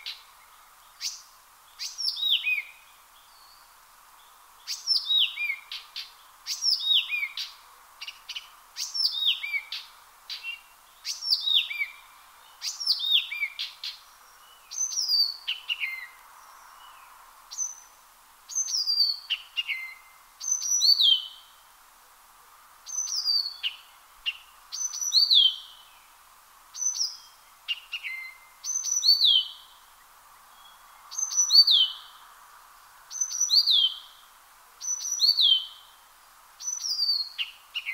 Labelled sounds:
Blyth's Reed Warbler (Acrocephalus dumetorum)